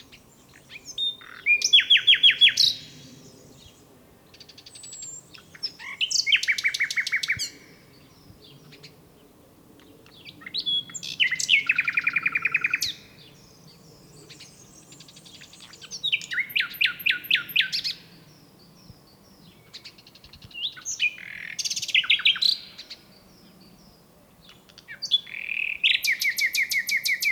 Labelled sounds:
Common Nightingale (Luscinia megarhynchos)
- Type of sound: song
- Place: Son Real (Mallorca), Spain
- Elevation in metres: 10
- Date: 2018-04-12 08:00